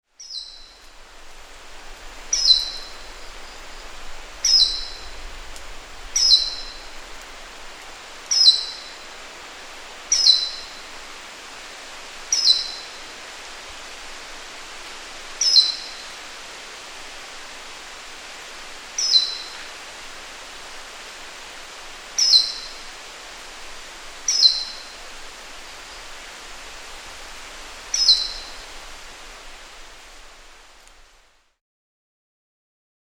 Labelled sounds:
Coleto (Sarcops calvus)
- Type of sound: song
- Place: Subic Bay, Luzon, Philippines
- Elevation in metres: 100